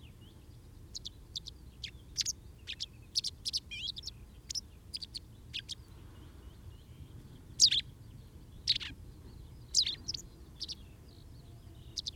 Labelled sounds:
White Wagtail (Motacilla alba)
- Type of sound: song